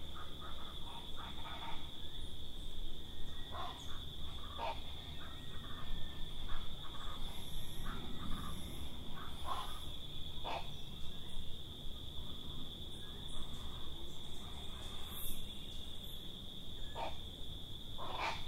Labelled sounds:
Colombian Chachalaca (Ortalis columbiana)
- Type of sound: song